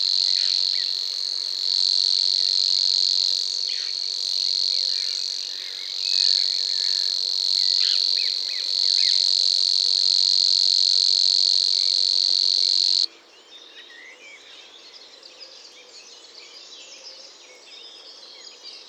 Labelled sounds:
Savi's Warbler (Locustella luscinioides)